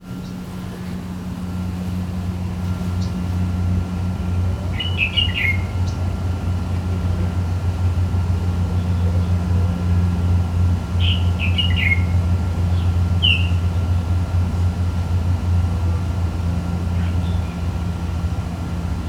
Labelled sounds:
Red-whiskered Bulbul (Pycnonotus jocosus)
- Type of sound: song
- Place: Bond Park (near Los Angeles), Los Angeles County, California, United States
- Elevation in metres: 120
- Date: 2024-02-14 07:30